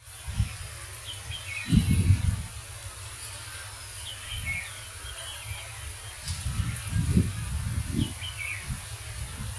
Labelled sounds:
Red-whiskered Bulbul (Pycnonotus jocosus)
- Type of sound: call
- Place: Bidhan Park, Durgapur, Bardhaman, West Bengal, India
- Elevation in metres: 80
- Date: 2016-06-01 10:30